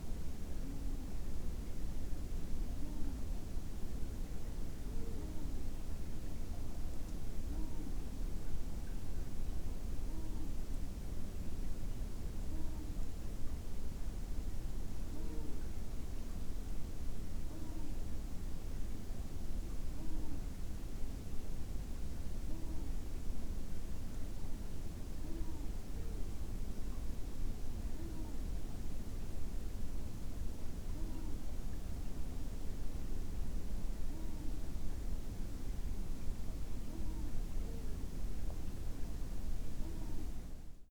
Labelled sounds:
Long-eared Owl (Asio otus)